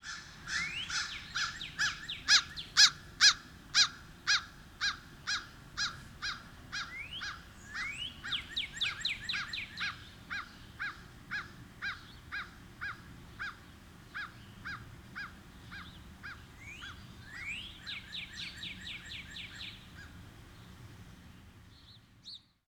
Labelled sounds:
American Crow (Corvus brachyrhynchos)
- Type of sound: call
- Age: adult
- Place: Toronto, Toronto Division, Ontario, Canada
- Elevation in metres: 120
- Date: 2019-04-22 07:00
- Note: Homemade parabolic using EM172s. Fairly close fly by